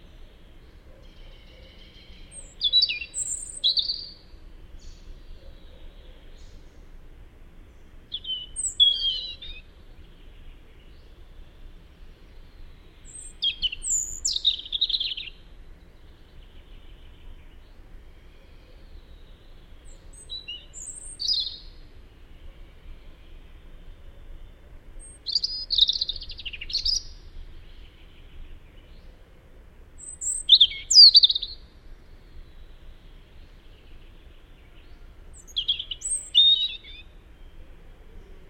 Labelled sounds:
European Robin (Erithacus rubecula)
- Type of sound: song